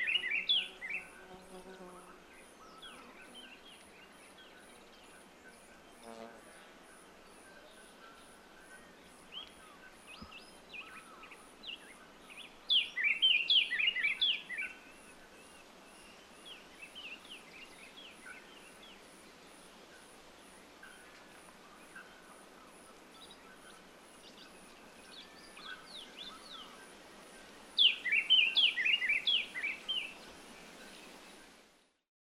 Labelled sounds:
Diademed Tanager (Stephanophorus diadematus)
- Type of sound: song